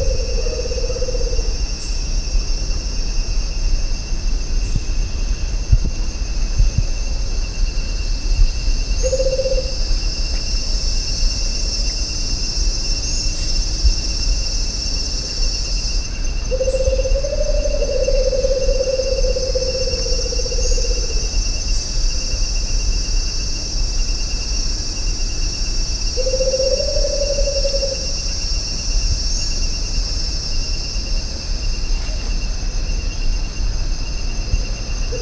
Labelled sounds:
Rufous-capped Motmot (Baryphthengus ruficapillus)
- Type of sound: song